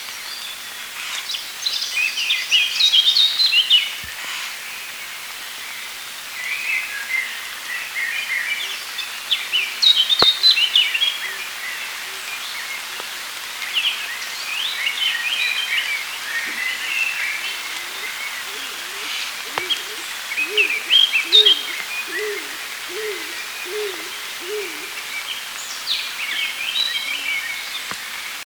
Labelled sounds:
Stock Dove (Columba oenas)
- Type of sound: song